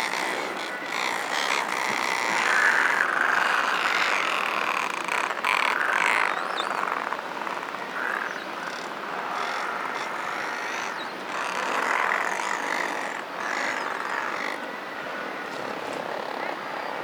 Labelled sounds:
Razorbill (Alca torda)